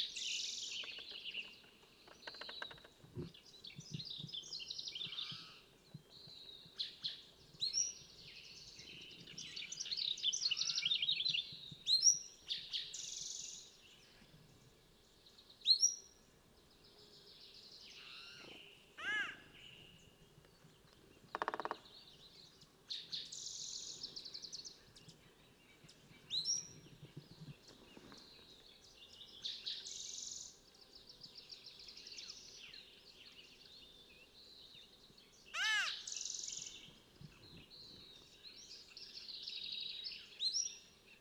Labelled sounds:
Spotted Towhee (Pipilo maculatus)
- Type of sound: song